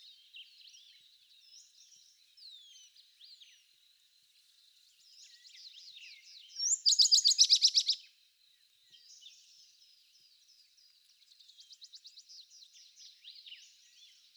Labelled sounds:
Oaxaca Sparrow (Aimophila notosticta)
- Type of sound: song